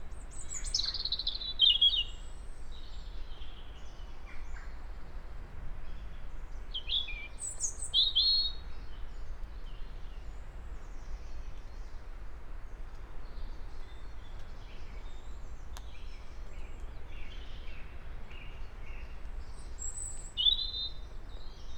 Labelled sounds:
European Robin (Erithacus rubecula)
- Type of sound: song